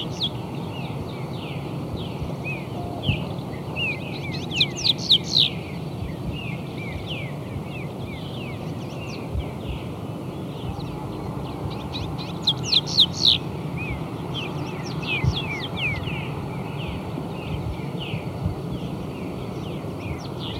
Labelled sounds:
Drab Seedeater (Sporophila simplex)